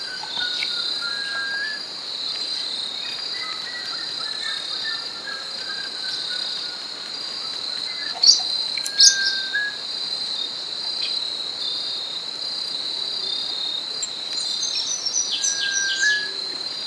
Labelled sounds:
Sunbittern (Eurypyga helias)
- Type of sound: song
- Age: adult
- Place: Santa Rita do Novo Destino, Goiás, Chácara Jayrson, Brazil
- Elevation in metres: 500
- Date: 2020-07-13 8:31